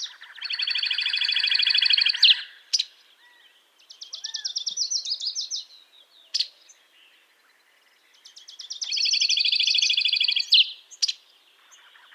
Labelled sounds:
Canyon Towhee (Melozone fusca)
- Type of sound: song